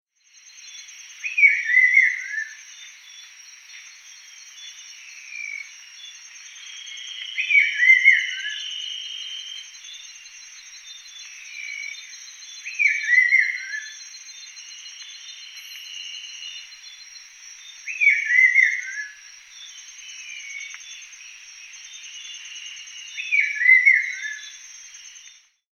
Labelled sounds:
Slate-colored Grosbeak (Saltator grossus)